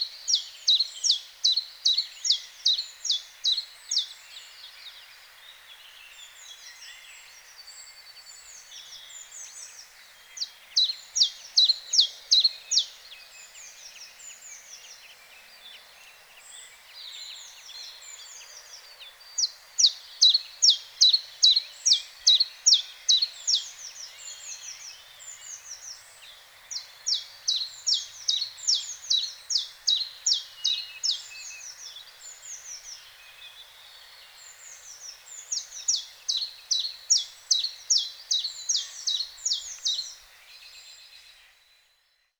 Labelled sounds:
Common Chiffchaff (Phylloscopus collybita)
- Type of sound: song